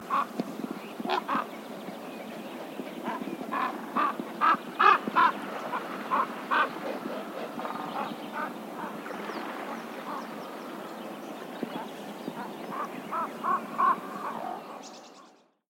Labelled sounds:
Northern Raven (Corvus corax)
- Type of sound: flight call
- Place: Niederriedstausee, Bern, Switzerland
- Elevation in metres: 460
- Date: 2017-02-20 08:00